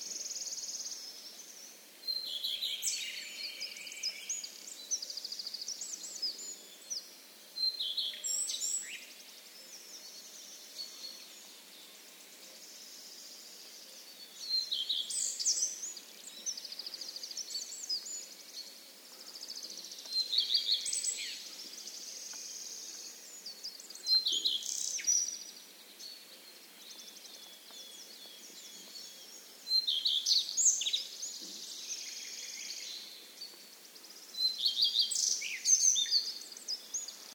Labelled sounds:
Common Redstart (Phoenicurus phoenicurus)
- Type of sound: song